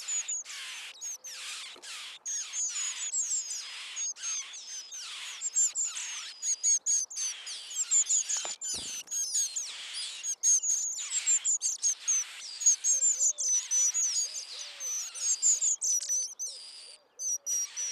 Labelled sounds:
Long-tailed Tit (Aegithalos caudatus)